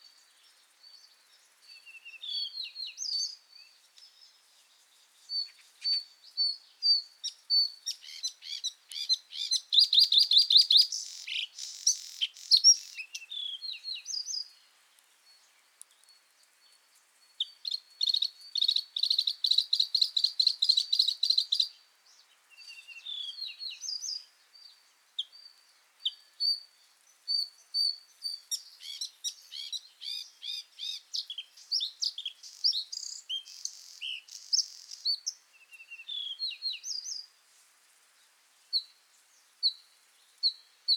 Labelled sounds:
Bluethroat (Luscinia svecica)
- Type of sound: song